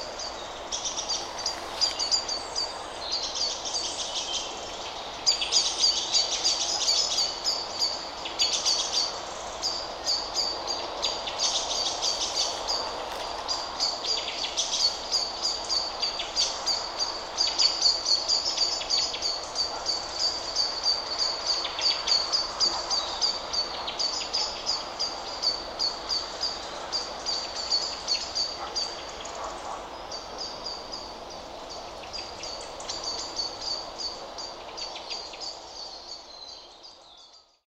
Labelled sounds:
Common Blackbird (Turdus merula)